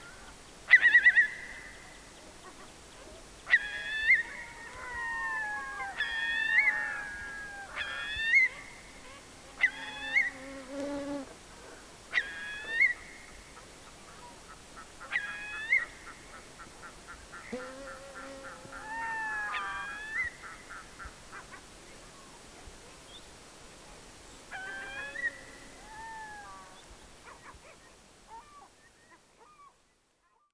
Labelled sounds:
Eurasian Curlew (Numenius arquata)
- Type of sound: alarm call